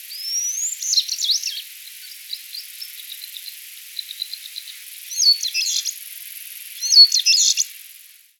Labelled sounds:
Shaft-tailed Whydah (Vidua regia)
- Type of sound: call
- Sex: male
- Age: adult
- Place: Maquassi Hills Local Municipality, Southern DC, North West, South Africa
- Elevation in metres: 1300
- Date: 2020-03-22 04:00
- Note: Displaying over grassland and scattered small bushes